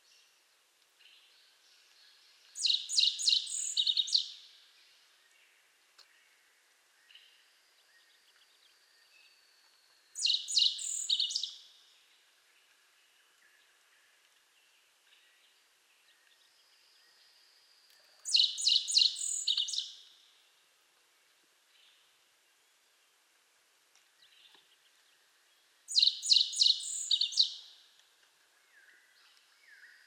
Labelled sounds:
Rusty Sparrow (Aimophila rufescens)
- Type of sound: song